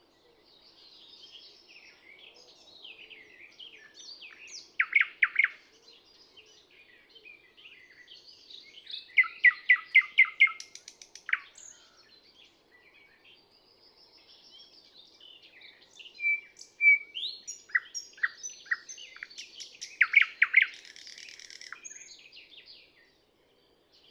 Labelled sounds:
Thrush Nightingale (Luscinia luscinia)
- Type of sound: song